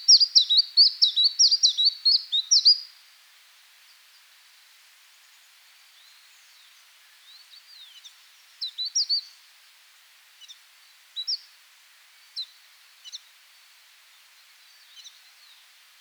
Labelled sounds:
Common Chiffchaff (Phylloscopus collybita)
- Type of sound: song